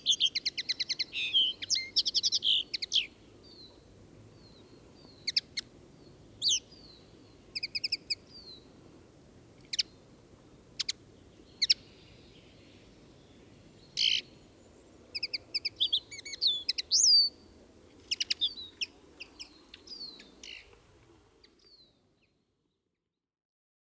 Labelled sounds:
Common Linnet (Linaria cannabina)
- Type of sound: song